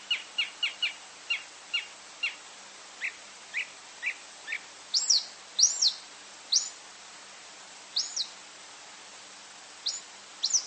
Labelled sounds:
Marsh Warbler (Acrocephalus palustris)
- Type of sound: song